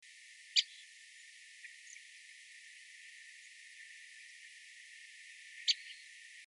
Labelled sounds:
Great Spotted Woodpecker (Dendrocopos major)
- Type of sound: flight call
- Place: Lommel, Limburg, Vlaams Gewest, Belgium
- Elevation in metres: 50
- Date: 2017-10-19 10:00
- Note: Telpost Kristallijn Maatheide